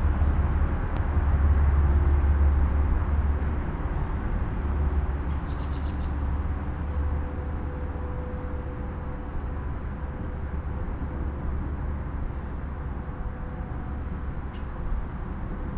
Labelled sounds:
Anaxipha exigua
- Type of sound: calling song